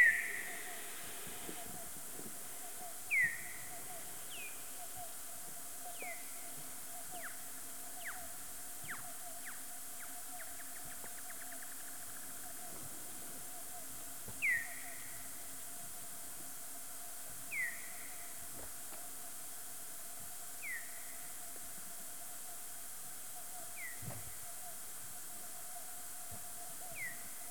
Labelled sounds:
Big Free-tailed Bat (Nyctinomops macrotis)
- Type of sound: echolocation